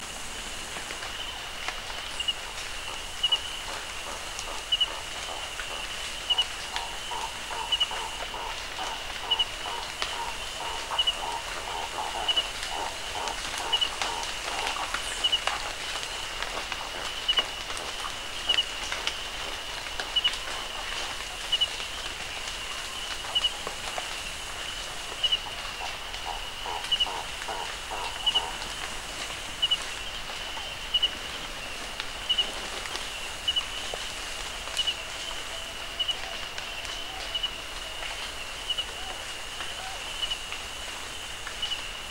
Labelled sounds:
Band-tailed Guan (Penelope argyrotis)
- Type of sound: grunts
- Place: Sierra de Aroa, Yaracuy, Venezuela
- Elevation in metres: 1400
- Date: 2003-07-24 06:00
- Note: ID certainty 100%. (Archiv. tape 171 side B track 21 seq. A)